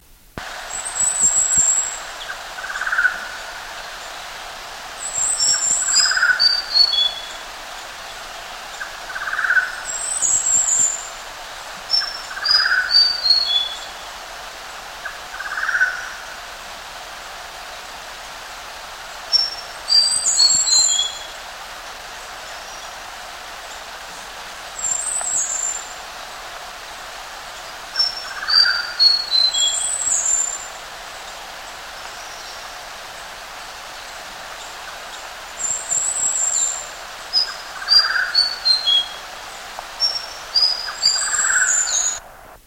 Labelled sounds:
Golden-naped Barbet (Psilopogon pulcherrimus)
- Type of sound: song
- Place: Sabah; Mt. Kinabalu National Park, Malaysia
- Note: Previously published on AVoCet as AV5286. Certainty: 100%. ID determined by: not specifically indicated; recordist normally sees birds recorded and indicates if any question; matches XC cuts. GPS: estimate from Google Earth. Recorded July 1989 narration sounds fast